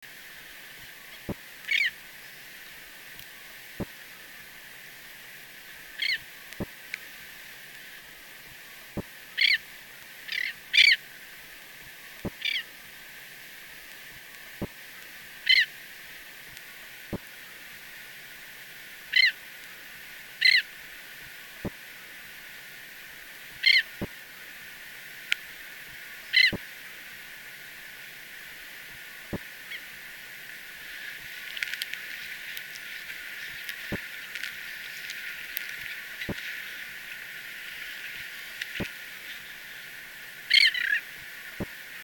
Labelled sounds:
Royal Tern (Thalasseus maximus)
- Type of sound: flight call
- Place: Bertioga, São Paulo, Brazil
- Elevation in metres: 10
- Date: 2021-06-29 07:00